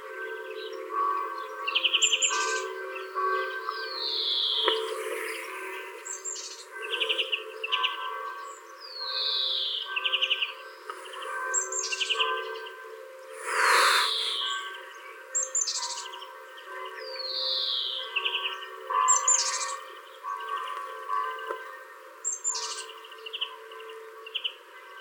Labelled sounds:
European Greenfinch (Chloris chloris)